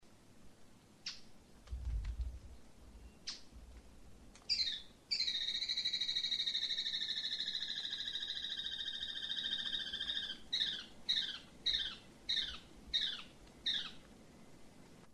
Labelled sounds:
Ash-colored Tapaculo (Myornis senilis)
- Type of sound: song
- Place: Reserva Tapichalaca, Valladolid, Zamora-Chinchipe, Ecuador
- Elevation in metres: 2550
- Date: 2005-12-19 11:00
- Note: Not 100% sure about ID